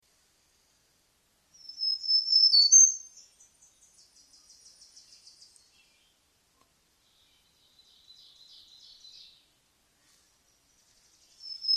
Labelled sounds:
Black-throated Green Warbler (Setophaga virens)
- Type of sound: song
- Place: Cold Lake, Alberta, Canada
- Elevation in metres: 550
- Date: 2014-06-07 11:00